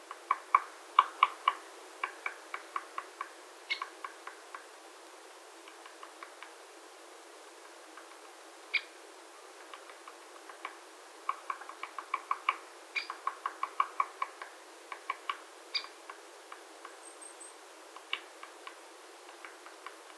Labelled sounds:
Great Spotted Woodpecker (Dendrocopos major)